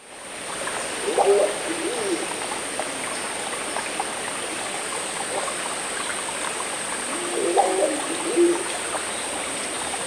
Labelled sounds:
Wompoo Fruit Dove (Ptilinopus magnificus)
- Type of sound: song
- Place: Daintree National Park (near Kimberley), Queensland, Australia
- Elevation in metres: 160
- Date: 2013-11-02 08:00
- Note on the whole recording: Water noise from stream